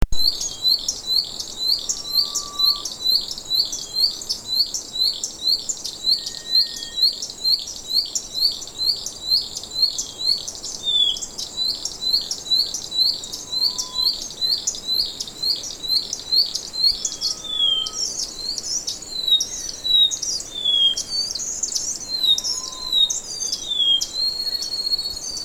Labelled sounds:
Giant White-eye (Megazosterops palauensis)
- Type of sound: song
- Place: Road juncion, Peleliu, Palau
- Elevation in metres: 0
- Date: 2012-11-24 12:00
- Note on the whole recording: Fantastic singer, one of the world's best